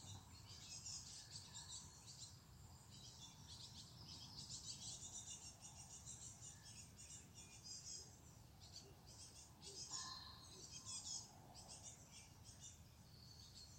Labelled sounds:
Great Tit (Parus major)
- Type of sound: begging call